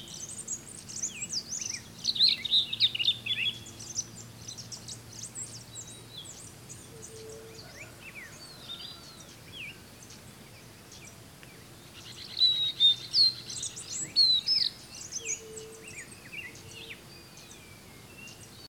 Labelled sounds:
Andean Slaty Thrush (Turdus nigriceps)